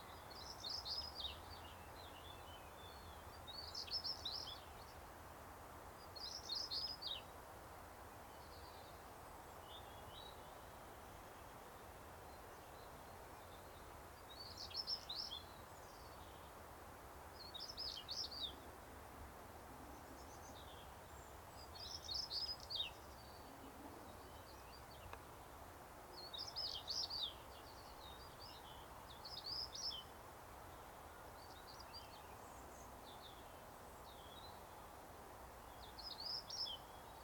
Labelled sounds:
European Stonechat (Saxicola rubicola)
- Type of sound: song